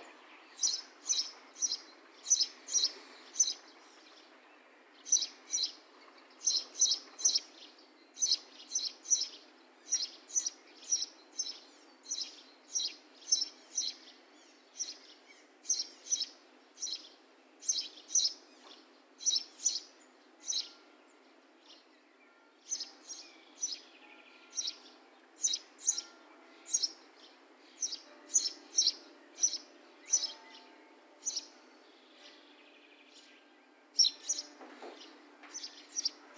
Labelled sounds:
House Sparrow (Passer domesticus)